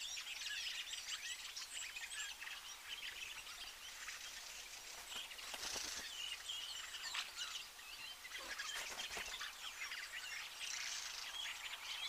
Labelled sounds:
Redwing (Turdus iliacus)